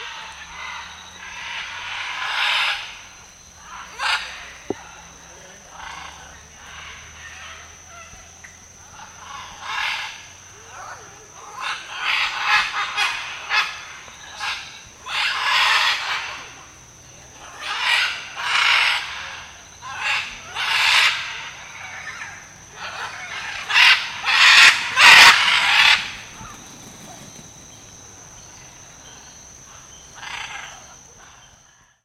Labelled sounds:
Scarlet Macaw (Ara macao)
- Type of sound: call